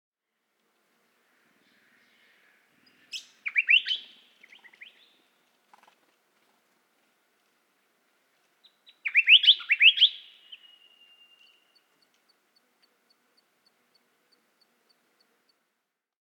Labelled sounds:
White-plumed Honeyeater (Ptilotula penicillata)
- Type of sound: song
- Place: The Pilliga, New South Wales, Australia
- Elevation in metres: 320
- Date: 2020-06-28 10:00